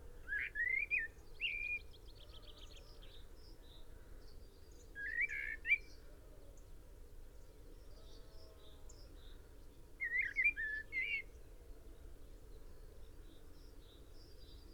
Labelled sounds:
Common Blackbird (Turdus merula)
- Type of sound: song